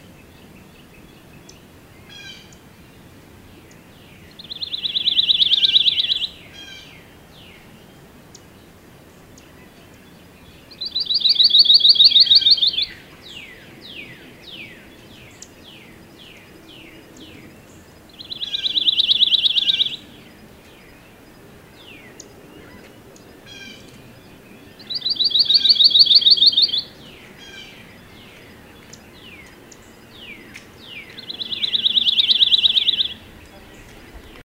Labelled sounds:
Pine Warbler (Setophaga pinus)
- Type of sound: song